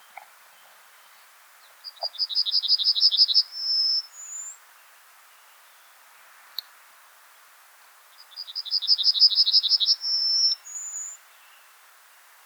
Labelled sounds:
Yellowhammer (Emberiza citrinella)
- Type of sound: song
- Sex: male
- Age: adult
- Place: Nowy Sącz, Nowy Sącz, Małopolskie, Poland
- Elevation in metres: 300
- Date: 2021-03-25 18:00